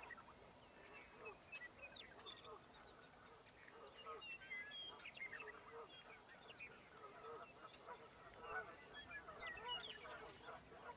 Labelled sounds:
Western Meadowlark (Sturnella neglecta)
- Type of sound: song